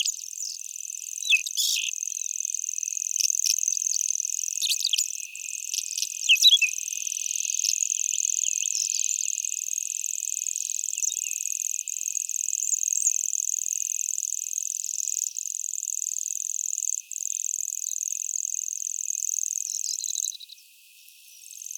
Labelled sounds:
Common Grasshopper Warbler (Locustella naevia)
- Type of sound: song